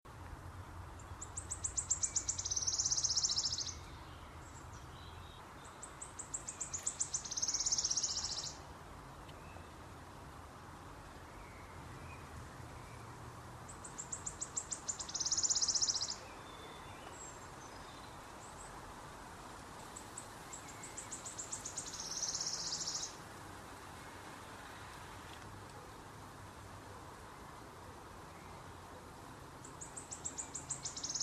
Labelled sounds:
Wood Warbler (Phylloscopus sibilatrix)
- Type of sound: call, song, singing in the wind
- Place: Königstuhl Heidelberg, Germany
- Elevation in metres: 350
- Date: 2017-04-30 11:00